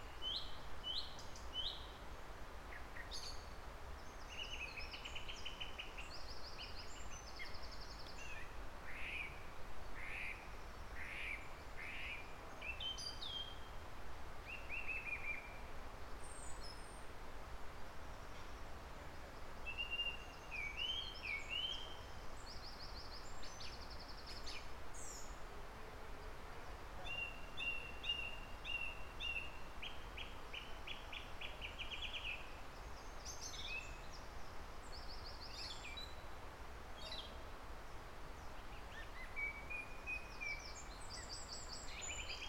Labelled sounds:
Song Thrush (Turdus philomelos)
- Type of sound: song